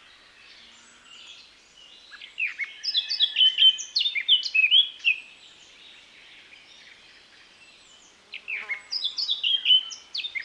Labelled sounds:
Eurasian Blackcap (Sylvia atricapilla)
- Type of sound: song